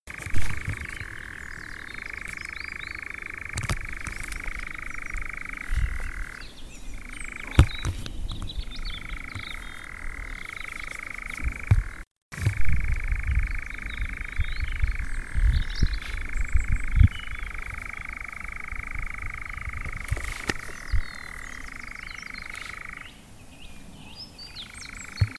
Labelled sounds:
European Nightjar (Caprimulgus europaeus)
- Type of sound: call, song
- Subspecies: europaeus
- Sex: male
- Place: Vysoké Tatry, Poprad, Prešovský kraj, Slovakia
- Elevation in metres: 1000
- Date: 2019-06-14 22:00